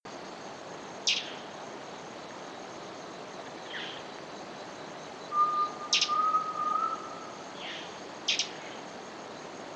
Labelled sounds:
Fulvous-crested Tanager (Tachyphonus surinamus)
- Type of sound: call
- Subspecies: brevipes
- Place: Mirador de Lumbaqui, Sucumbios, Ecuador
- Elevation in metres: 500
- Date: 2011-05-06 10:00
- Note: Call from a female or maybe juvenile, see photo